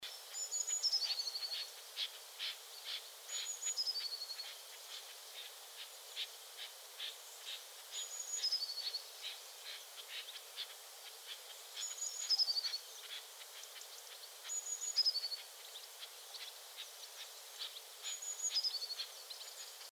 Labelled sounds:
Eurasian Blue Tit (Cyanistes caeruleus)
- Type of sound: song
- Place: Ervedal, Avis, Portalegre, Portugal
- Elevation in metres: 200
- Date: 2019-02-13 10:00
- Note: Editing: High-pass filter, cutoff frequency 500Hz, some amplification. Equipment: Olympus LS-12 digital recorder with Audio-technica ATR 6550 shotgun